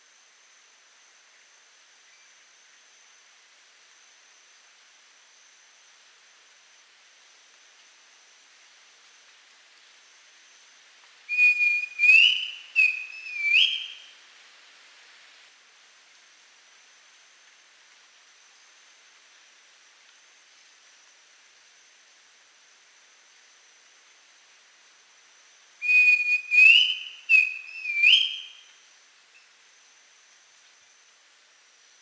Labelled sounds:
Brown-winged Schiffornis (Schiffornis turdina)
- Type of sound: song